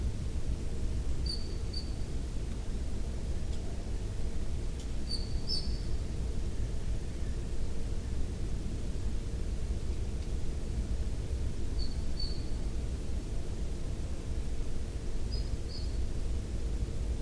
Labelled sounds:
Eurasian Coot (Fulica atra)
- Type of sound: nocturnal flight call
- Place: Hasselt, Zwartewaterland, Overijssel, Netherlands
- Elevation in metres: 0
- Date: 2020-04-29 04:00
- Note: unknown noise, never heard